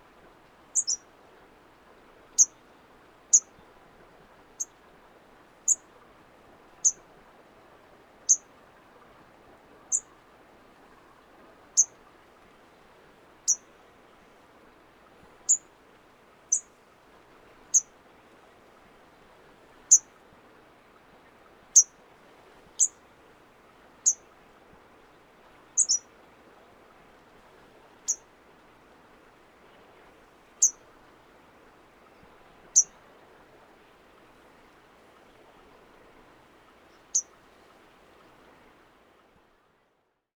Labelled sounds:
Grey-sided Bush Warbler (Cettia brunnifrons)
- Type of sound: call